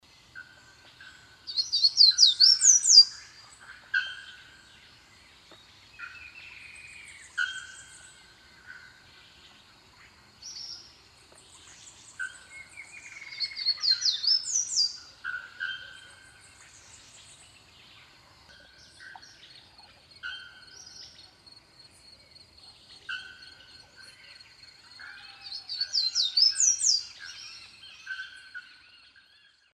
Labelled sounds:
Golden-crowned Warbler (Basileuterus culicivorus)
- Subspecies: azarae